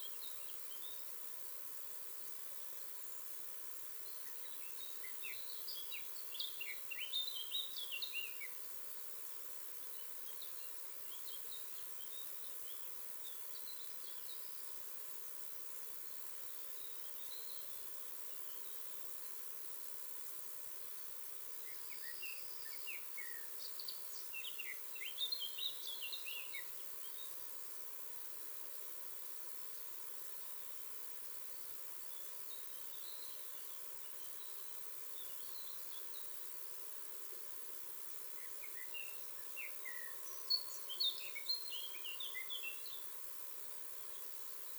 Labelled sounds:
Eurasian Blackcap (Sylvia atricapilla)
- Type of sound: song